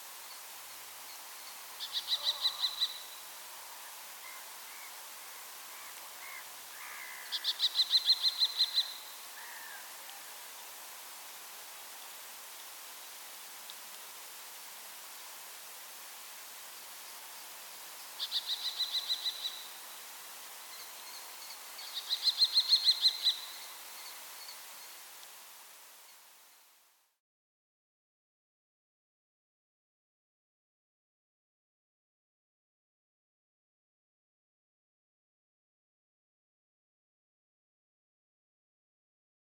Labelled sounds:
Common Kestrel (Falco tinnunculus)
- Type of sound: call